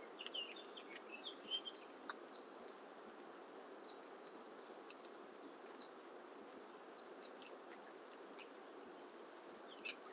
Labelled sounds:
Eurasian Blackcap (Sylvia atricapilla)
- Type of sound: song